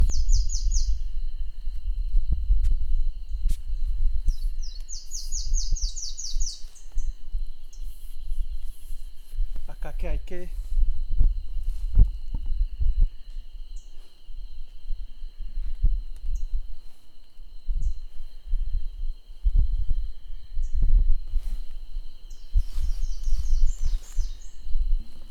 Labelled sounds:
Slate-throated Whitestart (Myioborus miniatus)
- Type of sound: song
- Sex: male
- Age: adult
- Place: Andes, Heliconia, Antioquia, Colombia
- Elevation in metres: 1900
- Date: 2017-07-03 06:00
- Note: Male seen and heard on forest interior of andean pre montane forest, from understory. Common in the place. I amplify the cut